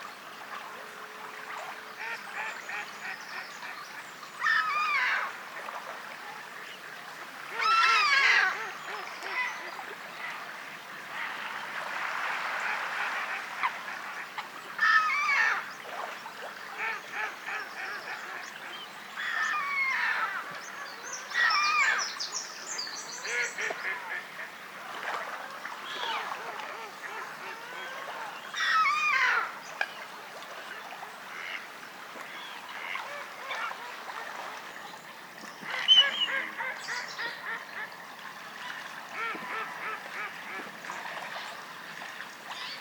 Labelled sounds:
Black-headed Gull (Chroicocephalus ridibundus)
- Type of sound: flight call